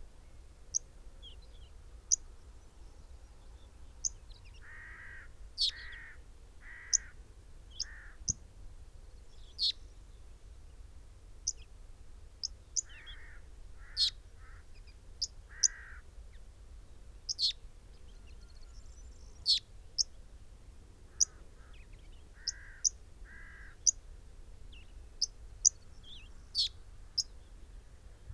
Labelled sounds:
Corn Bunting (Emberiza calandra)
- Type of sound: call